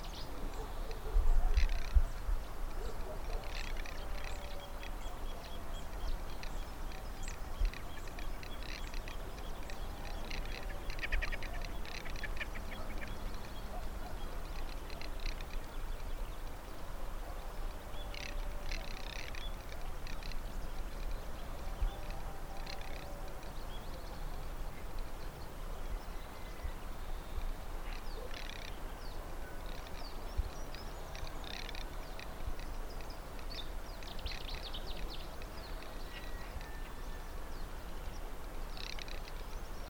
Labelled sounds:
Garganey (Spatula querquedula)
- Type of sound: call